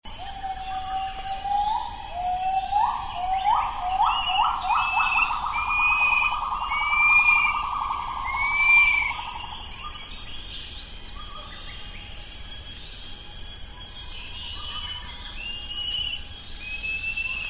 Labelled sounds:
Crested Partridge (Rollulus rouloul)
- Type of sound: song
- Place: Sungai Wain Protection Forest, East Kalimantan, Borneo, Indonesia
- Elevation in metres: 50
- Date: 2005-04-22 09:00
- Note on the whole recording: Primary forest in unburned part. Small family party moving around near river next to camp